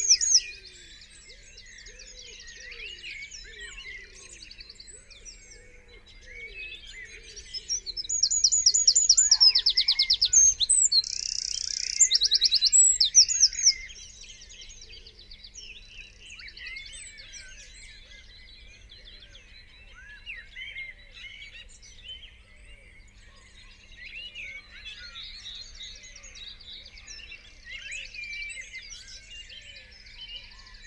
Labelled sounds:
Eurasian Wren (Troglodytes troglodytes)
- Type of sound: song